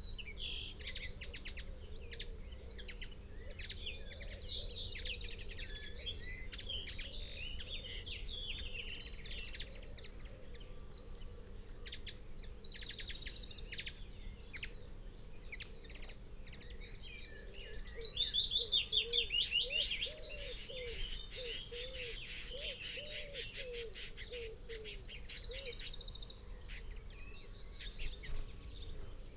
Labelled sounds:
Willow Warbler (Phylloscopus trochilus)
- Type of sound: song